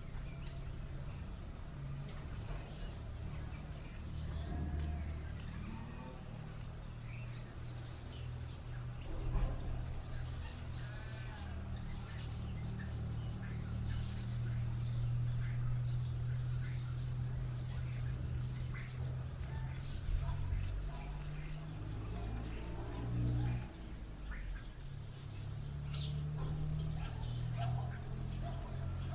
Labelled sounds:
Spotless Starling (Sturnus unicolor)